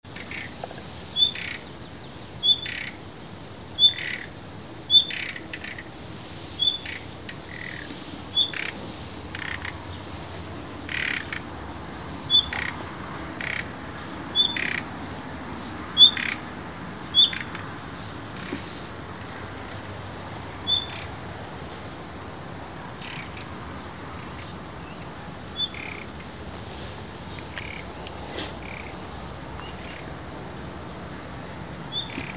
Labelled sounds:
Common Nightingale (Luscinia megarhynchos)
- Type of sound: alarm call, call
- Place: Cuenca Alta del Manzanares (near Soto del Real), Madrid, Comunidad de Madrid, Spain
- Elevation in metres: 950
- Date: 2020-06-27 9:22
- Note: Grabado en bosque de ribera